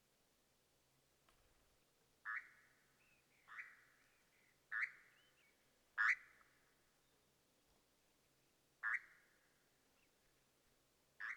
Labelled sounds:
European Nightjar (Caprimulgus europaeus)